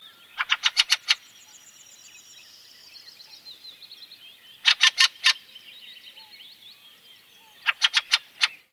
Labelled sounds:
Fieldfare (Turdus pilaris)
- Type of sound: call
- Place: Hämeenlahti, Jyväskylä, Central Finland, Finland
- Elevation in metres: 80
- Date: 2008-06-06 07:00